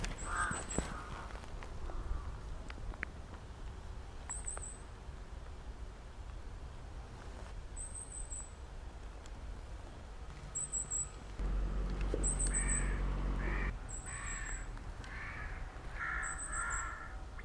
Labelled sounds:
Goldcrest (Regulus regulus)
- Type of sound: call
- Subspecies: regulus
- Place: Gmina Kęty (near Kęty), Powiat oświęcimski, Małopolskie, Poland
- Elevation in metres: 280
- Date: 2022-01-04 12:00
- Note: in Picea tree near the block